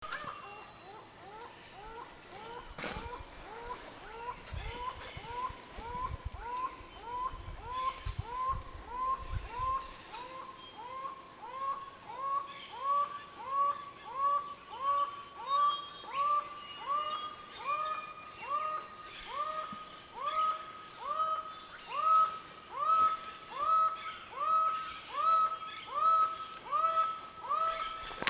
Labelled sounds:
Laughing Falcon (Herpetotheres cachinnans)
- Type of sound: call
- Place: Parque Nacional La Muralla, Olancho, Honduras
- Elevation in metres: 900
- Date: 2016-07-29 08:00